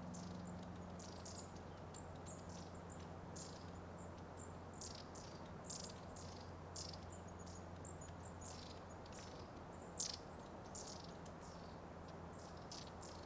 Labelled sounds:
Long-tailed Tit (Aegithalos caudatus)